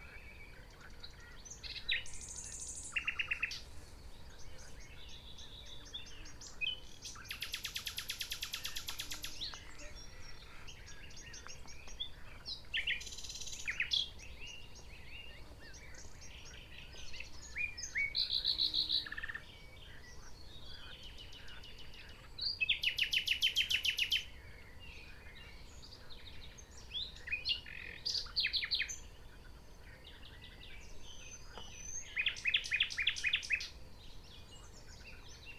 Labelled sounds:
Common Nightingale (Luscinia megarhynchos)
- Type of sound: song